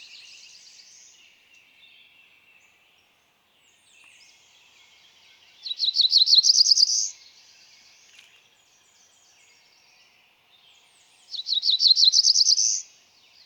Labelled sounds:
Cerulean Warbler (Setophaga cerulea)